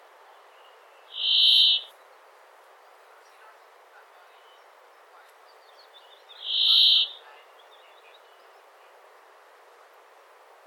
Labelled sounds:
Brambling (Fringilla montifringilla)
- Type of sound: song
- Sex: male
- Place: Muotkatunturi, Inari, Lapland, Finland
- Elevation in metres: 280
- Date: 2016-06-13 18:49